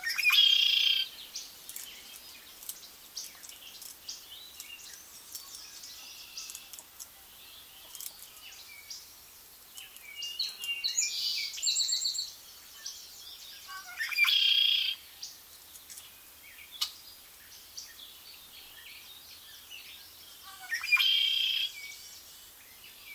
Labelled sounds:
Red-winged Blackbird (Agelaius phoeniceus)